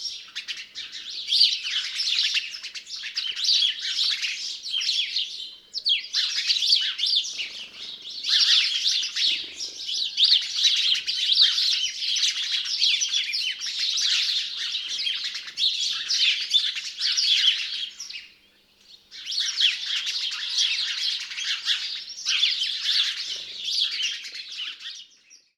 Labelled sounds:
House Sparrow (Passer domesticus)
- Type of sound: call